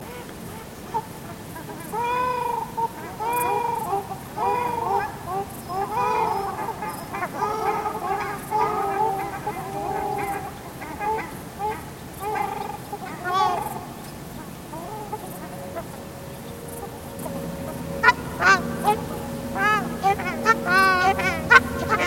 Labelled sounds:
Ruddy Shelduck (Tadorna ferruginea)
- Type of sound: call, song
- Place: Dillingen a.d.Donau (near Gundelfingen an der Donau), Swabia, Bavaria, Germany
- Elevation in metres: 420
- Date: 2014-08-17 20:00
- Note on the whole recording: Sounds of a flock of >30 resting birds in a barrier lake of river Danube